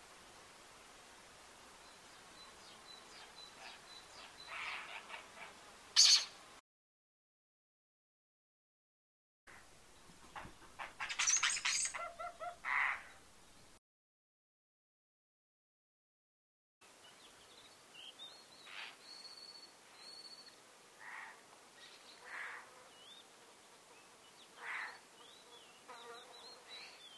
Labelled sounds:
Eurasian Hoopoe (Upupa epops)
- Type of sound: call